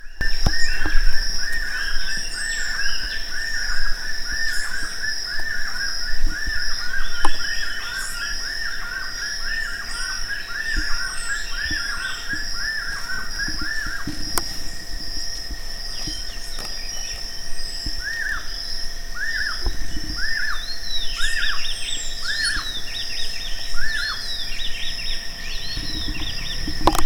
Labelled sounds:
Black-fronted Wood Quail (Odontophorus atrifrons)
- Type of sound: duet, song
- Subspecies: atrifrons
- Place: San Lorenzo ridge, Sierra Nevada de Santa Marta, Santa Marta, Magdalena, Colombia
- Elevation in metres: 1500
- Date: 2022-03-08 10:30